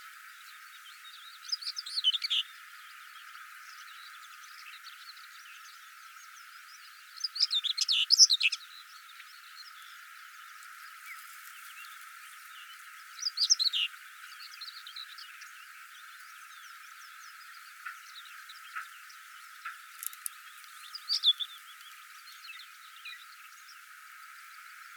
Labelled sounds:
Common Whitethroat (Curruca communis)
- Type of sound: song